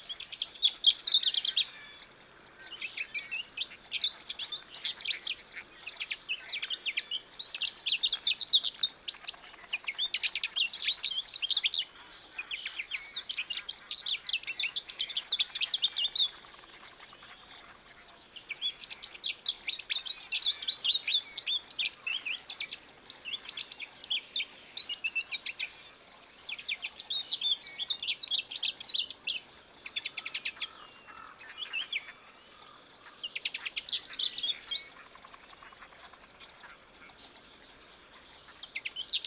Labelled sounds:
American Goldfinch (Spinus tristis)
- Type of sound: song